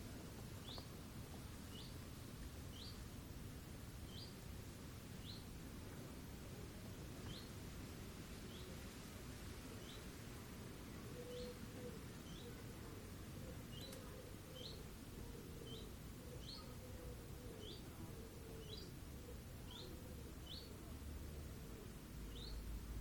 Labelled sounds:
Common Chiffchaff (Phylloscopus collybita)
- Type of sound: call, "huit"-call
- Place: Region Hannover (near Uetze), Niedersachsen, Germany
- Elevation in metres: 60
- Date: 2021-08-15 12:12